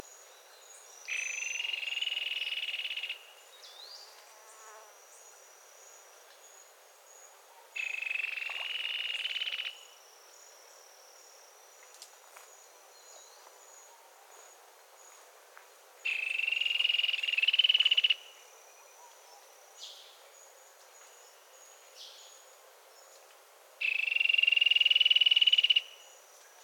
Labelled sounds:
Guianan Streaked Antwren (Myrmotherula surinamensis)
- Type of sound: song
- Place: road to the Rio Cuyuni east of Tumeremo, Bolivar, Venezuela
- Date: 2006-12-30 09:45